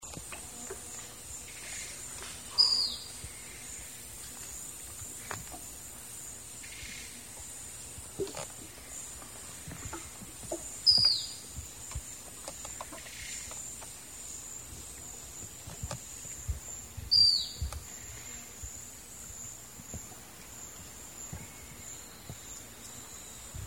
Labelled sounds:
Amazonian Scrub Flycatcher (Sublegatus obscurior)
- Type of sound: call
- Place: Sacha Lodge, Sucumbios, Ecuador
- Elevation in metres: 250
- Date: 2007-02-16 11:00
- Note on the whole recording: Response to playback from a bird (the same as in XC93972) sitting 12-15m in 'igapo' forest along stillwater creek